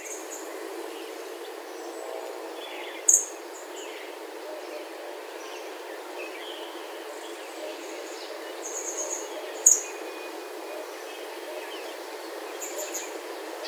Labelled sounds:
Red Fody (Foudia madagascariensis)